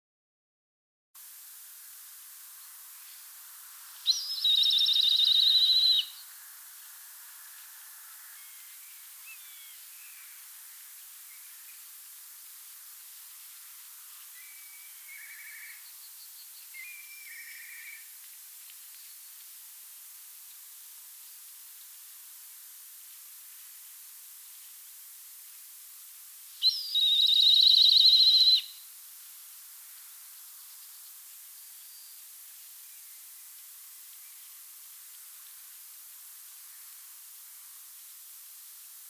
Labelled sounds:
Black Kite (Milvus migrans)
- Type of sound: begging call, call
- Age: juvenile
- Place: Egelsee (near Hofstetten), Landsberg am Lech, Upper Bavaria, Bavaria, Germany
- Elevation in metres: 650
- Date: 2022-07-27 09:45
- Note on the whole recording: at the edge of a little field forest sit two Black Kites, a young one and an adult, in a bigger distance from each other. The young one is calling loudly from time to time, for a long while. Seems not to be an "Ästling", so I am not sure, if "begging call" is still the right expression. First part of a long recording. Same Bird as in XC740481